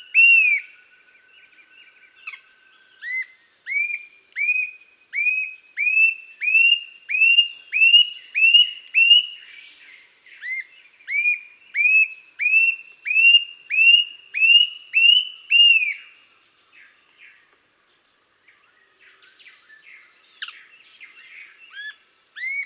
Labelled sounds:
Grey-hooded Attila (Attila rufus)